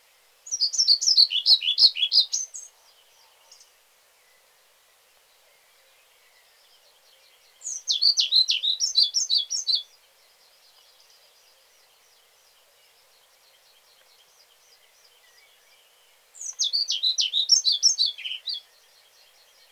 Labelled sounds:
European Pied Flycatcher (Ficedula hypoleuca)
- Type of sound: song